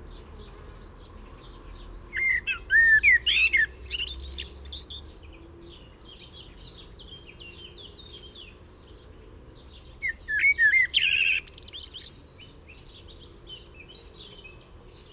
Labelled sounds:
Common Blackbird (Turdus merula)
- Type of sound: song